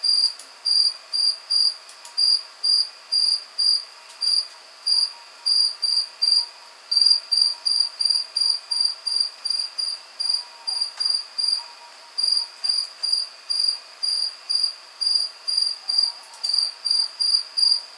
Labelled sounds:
Field Cricket (Gryllus campestris)